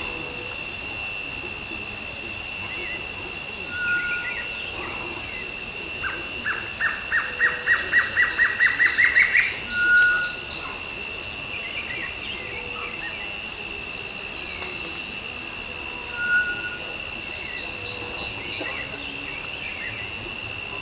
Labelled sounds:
Cinereous Tinamou (Crypturellus cinereus)
- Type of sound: Song